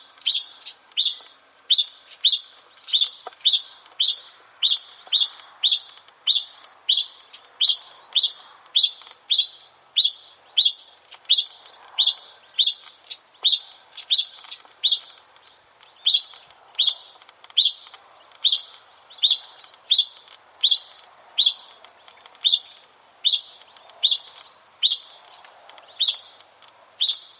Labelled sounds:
Sombre Greenbul (Andropadus importunus)
- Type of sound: alarm call
- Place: Grahamstown (near Alicedale), Western District, Eastern Cape, South Africa
- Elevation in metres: 340
- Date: 2015-06-12 12:30
- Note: This bird was observing a snake (Boomslang) slithering in the branches just above its head